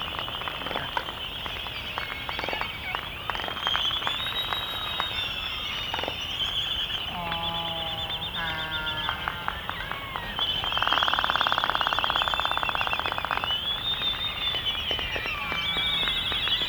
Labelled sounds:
Laysan Albatross (Phoebastria immutabilis)
- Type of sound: call